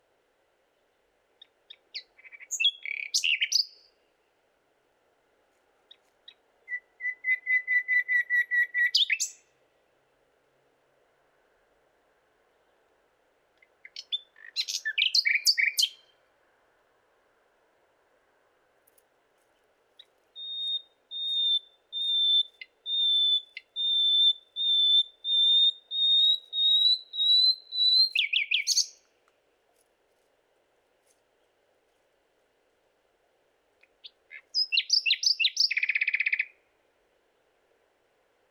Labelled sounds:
Common Nightingale (Luscinia megarhynchos)
- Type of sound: song
- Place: Belgentier, Var, Provence-Alpes-Côte d'Azur, France
- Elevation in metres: 170
- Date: 2018-04-22 05:00